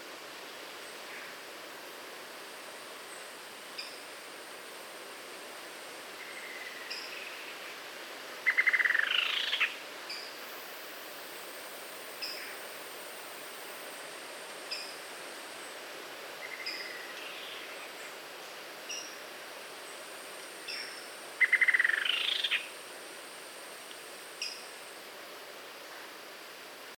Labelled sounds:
Rusty-winged Antwren (Herpsilochmus frater)
- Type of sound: song